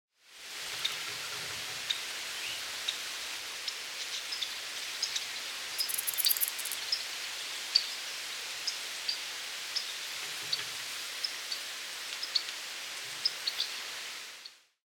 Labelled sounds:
Black-fronted Dotterel (Elseyornis melanops)
- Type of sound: call
- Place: Longreach, Queensland, Australia
- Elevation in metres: 190
- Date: 2013-04-02 16:30